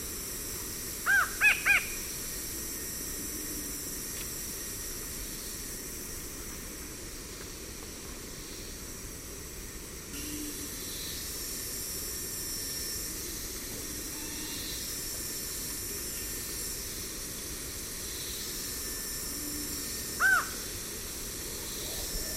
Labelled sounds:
Spot-tailed Sparrowhawk (Accipiter trinotatus)
- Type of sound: call
- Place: Sulawesi: Tangkoko hills, Indonesia
- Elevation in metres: 90
- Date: 2017-07-30 14:00